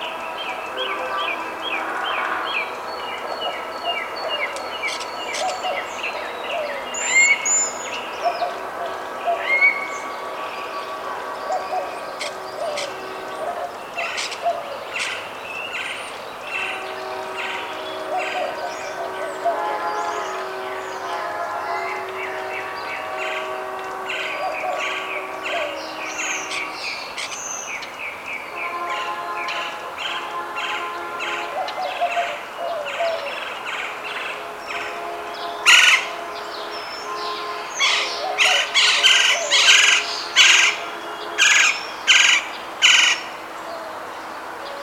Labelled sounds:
Gila Woodpecker (Melanerpes uropygialis)
- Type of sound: call